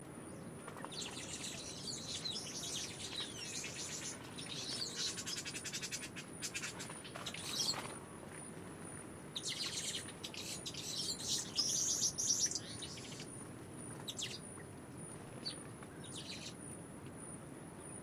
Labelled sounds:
Orange Weaver (Ploceus aurantius)
- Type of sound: song
- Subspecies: aurantius
- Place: Grand-Bassam, Sud-Comoé, Ivory Coast
- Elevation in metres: 0
- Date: 2017-01-11 10:30
- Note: A small colony of 2-3 nests built just above a pond, not far from the sea